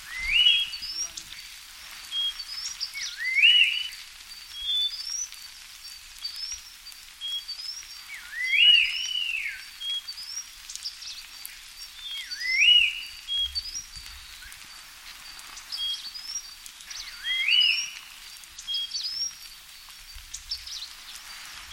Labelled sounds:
Red-winged Laughingthrush (Trochalopteron formosum)
- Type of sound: song
- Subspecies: formosum
- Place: Longcanggou, Yingjing, Sichuan, China
- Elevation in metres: 1800
- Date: 2015-06-11 12:00